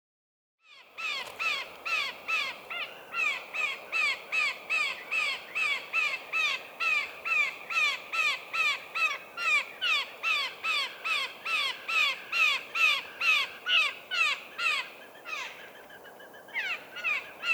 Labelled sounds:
Blue Jay (Cyanocitta cristata)
- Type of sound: call
- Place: Forest Road 152 area, off of Gunflint Trail, Superior National Forest (near Grand Marais), Cook County, Minnesota, United States
- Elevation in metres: 550
- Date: 2014-10-28 08:35
- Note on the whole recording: early morning calls from unseen flock in spruce forest